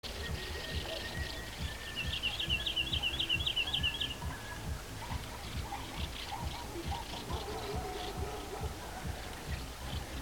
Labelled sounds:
Wood Sandpiper (Tringa glareola)
- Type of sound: song
- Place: Khonuu, Momskiy Natsional'nyy Ulus, Respublika Sakha (Yakutiya), Russian Federation
- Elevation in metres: 190
- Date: 2021-06-03 19:00